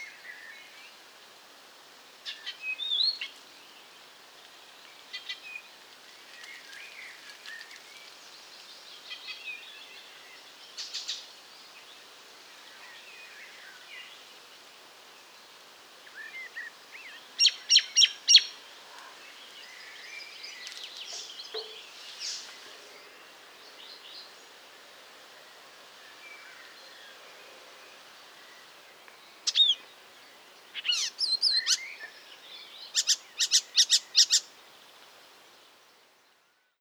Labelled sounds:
Icterine Warbler (Hippolais icterina)
- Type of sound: song